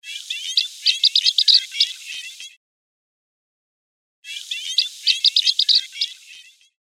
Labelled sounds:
Puna Plover (Charadrius alticola)
- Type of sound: song
- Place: PN Los Pozuelos, Jujuy, Argentina
- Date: 2005-06-13